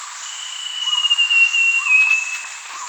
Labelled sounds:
Dark-backed Sibia (Heterophasia melanoleuca)
- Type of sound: song
- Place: Doi Lang (East), Chiang Mai, Thailand
- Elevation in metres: 2100
- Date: 2017-12-12 14:07
- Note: Has to be a very common bird but I somehow can't figure out what it is. A babbler I assume?